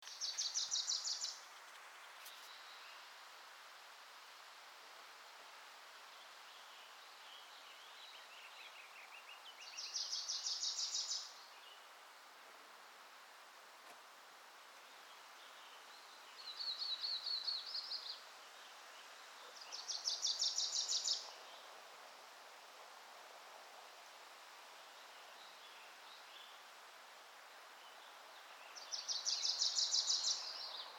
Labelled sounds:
Wilson's Warbler (Cardellina pusilla)
- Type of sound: song
- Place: Roosevelt National Forest, Larimer County, Colorado, United States
- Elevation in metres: 2800
- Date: 2017-06-17 09:15